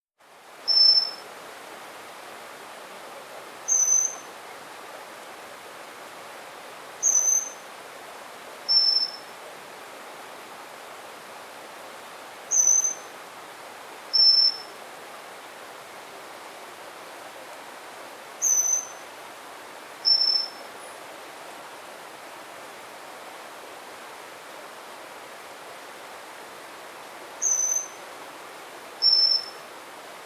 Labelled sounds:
Pygmy Cupwing (Pnoepyga pusilla)